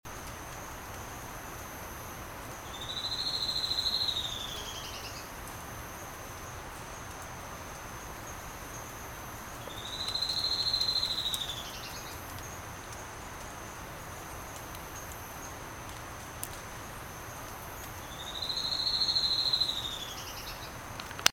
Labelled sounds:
Spot-winged Antbird (Myrmelastes leucostigma)
- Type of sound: call, song
- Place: Parte Alta Vd Alto Caldas - Morelia, Caquetá, Colombia
- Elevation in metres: 650
- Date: 2021-07-24 16:00